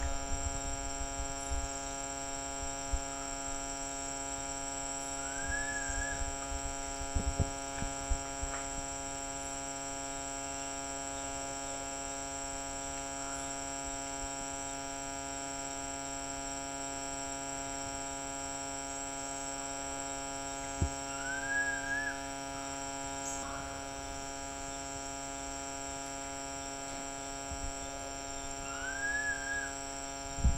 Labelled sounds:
Rufous-tailed Flatbill (Ramphotrigon ruficauda)
- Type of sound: call
- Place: Reserva Biologica do Gurupi, Brazil
- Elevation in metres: 190
- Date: 2017-12-09 07:30